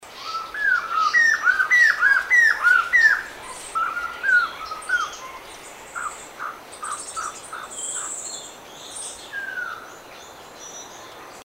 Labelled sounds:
Brown Mesite (Mesitornis unicolor)
- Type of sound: song
- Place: Chez Arol, Masoala NP, Madagascar
- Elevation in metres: 200
- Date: 2013-12-07 09:00